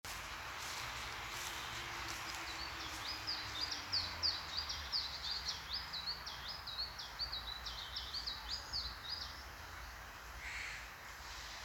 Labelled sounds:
Common Chiffchaff (Phylloscopus collybita)
- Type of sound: song
- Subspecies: tristis
- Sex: male
- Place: Gamla kyrkogården, Malmö, Malmö Municipality, Skåne län, Sweden
- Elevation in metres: 5
- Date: 2020-06-10 13:00
- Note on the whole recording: Possible tristis. Low Frequencies (below 500Hz) were reduced because of noise from traffic. The same individual as XC567256, XC567004, XC567005, XC567006